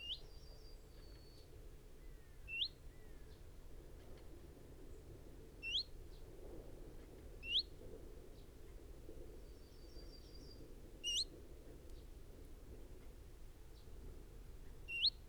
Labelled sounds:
Willow Warbler (Phylloscopus trochilus)
- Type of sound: call
- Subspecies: trochilus
- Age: adult
- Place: Ryedale District(near Helperthorpe), North Yorkshire, England, United Kingdom
- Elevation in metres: 80
- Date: 2021-08-02 06:13